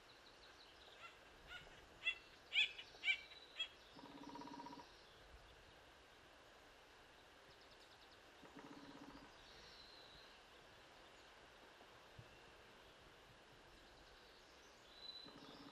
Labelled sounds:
Acorn Woodpecker (Melanerpes formicivorus)